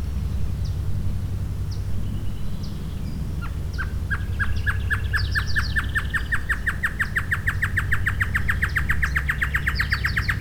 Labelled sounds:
Great Antshrike (Taraba major)
- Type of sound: song